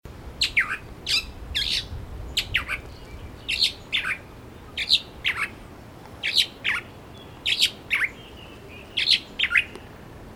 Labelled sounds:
San Cristobal Mockingbird (Mimus melanotis)
- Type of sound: song
- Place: Galápagos: San Cristobal: Cerro Tijeretas, Ecuador
- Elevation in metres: 30
- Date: 2022-03-09 12:09